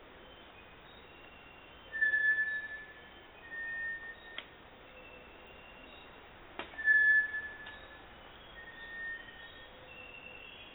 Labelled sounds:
Cinereous Tinamou (Crypturellus cinereus)
- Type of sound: song